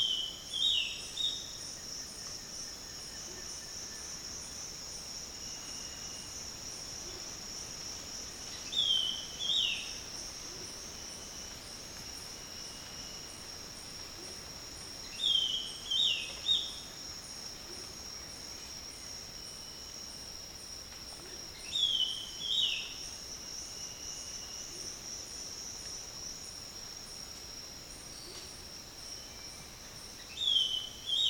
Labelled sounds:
Ringed Antpipit (Corythopis torquatus)